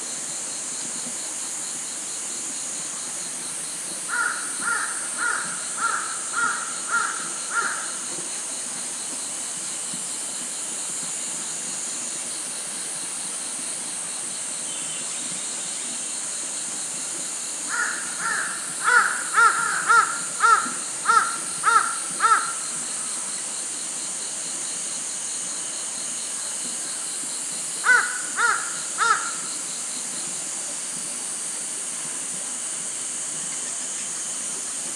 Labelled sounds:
Large-billed Crow (Corvus macrorhynchos)
- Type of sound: call